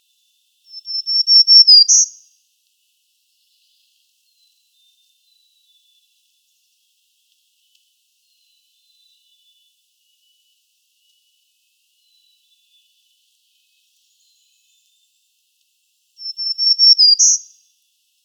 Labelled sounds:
Black-throated Green Warbler (Setophaga virens)
- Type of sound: song, song - accented ending
- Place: Kettle Moraine State Park, South Unit, Waukesha Co., Wisconsin, United States
- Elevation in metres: 270
- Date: 2010-05-02 10:00